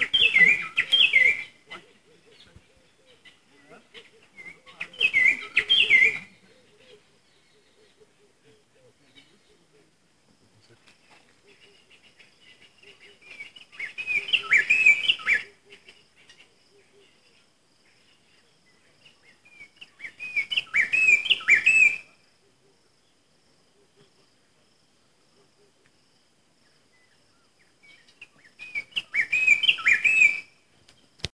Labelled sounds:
White-browed Robin-Chat (Cossypha heuglini)
- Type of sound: call